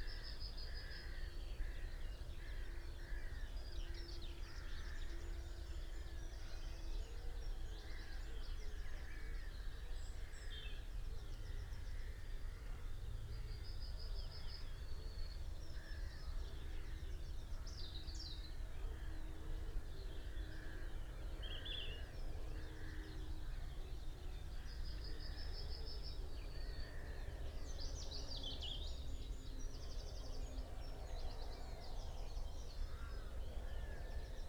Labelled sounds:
Carrion Crow (Corvus corone)